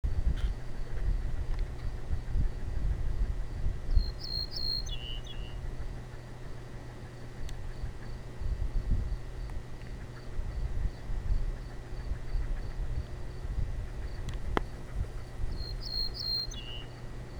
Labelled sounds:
Ortolan Bunting (Emberiza hortulana)
- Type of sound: song
- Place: Donske, Ukraine
- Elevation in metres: 280
- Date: 2018-06-08 19:00